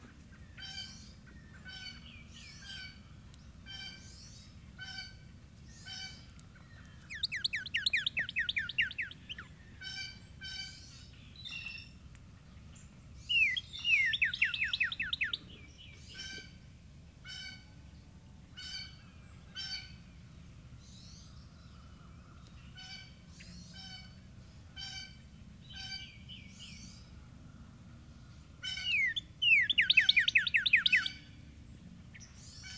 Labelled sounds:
Northern Cardinal (Cardinalis cardinalis)
- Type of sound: song